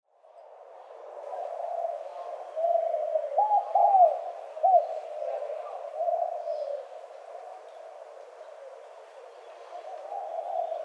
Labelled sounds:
Spotted Dove (Spilopelia chinensis)
- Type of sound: song
- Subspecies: chinensis
- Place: Tianlin Community, Shanghai, China
- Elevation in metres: 10
- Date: 2021-06-08 12:00